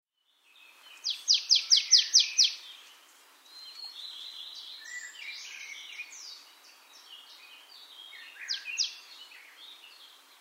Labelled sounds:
Marsh Tit (Poecile palustris)
- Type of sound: call, song
- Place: Netherlands Duintuin eo Meijendel, Wassenaar, ZH, Netherlands
- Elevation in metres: 3
- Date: 2013-05-27 05:45